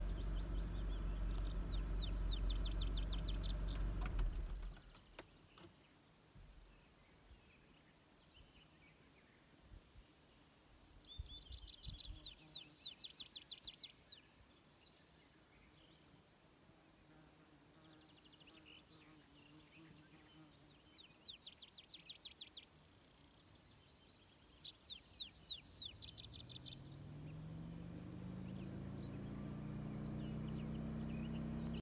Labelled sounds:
Tree Pipit (Anthus trivialis)
- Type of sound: song
- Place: Arboga Municipality, Västmanlands län, Sweden
- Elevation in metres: 10
- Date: 2020-05-31 10:30